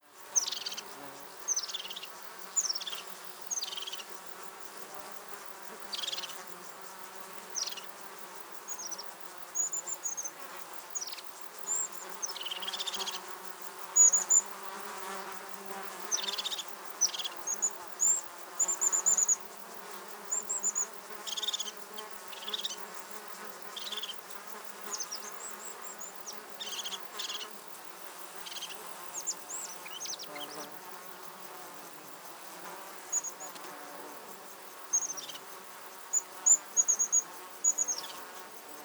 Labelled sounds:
European Crested Tit (Lophophanes cristatus)
- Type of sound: call
- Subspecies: mitratus
- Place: Saint-Julien-en-Beauchêne, Hautes-Alpes, Provence-Alpes-Côte d'Azur, France
- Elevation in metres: 2000
- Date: 2015-07-18 12:00